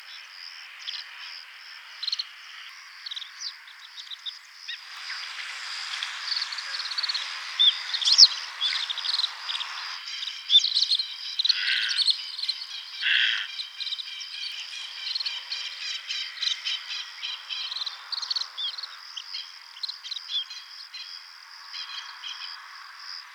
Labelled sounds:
Temminck's Stint (Calidris temminckii)
- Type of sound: flight call
- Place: Saint-Laurent-d'Aigouze, Gard, Occitanie, France
- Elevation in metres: 0
- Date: 2017-08-05 07:00